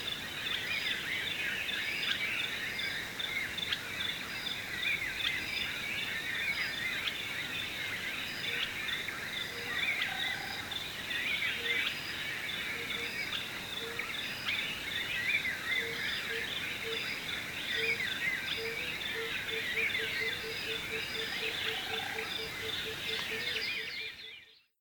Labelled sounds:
African Broadbill (Smithornis capensis)